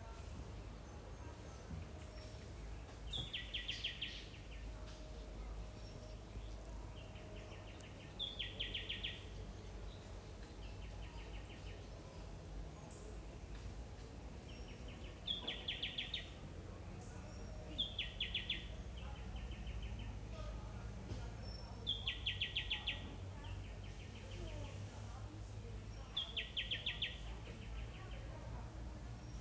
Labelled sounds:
Pin-striped Tit-Babbler (Mixornis gularis)
- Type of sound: song